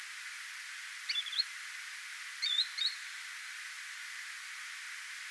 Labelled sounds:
Green Sandpiper (Tringa ochropus)
- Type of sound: flight call, nocturnal flight call
- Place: Ixelles Couronne, Bruxelles, Belgium
- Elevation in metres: 80
- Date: 2023-07-11 03:00